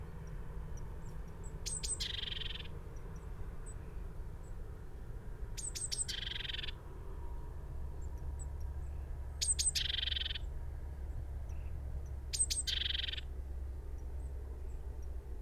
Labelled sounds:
Great Tit (Parus major)
- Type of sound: call
- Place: Ryedale District (near West Lutton), North Yorkshire, England, United Kingdom
- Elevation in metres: 90
- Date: 2016-01-21 08:10
- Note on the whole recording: Great tit calls ... not filtered ... parabolic ... traffic noise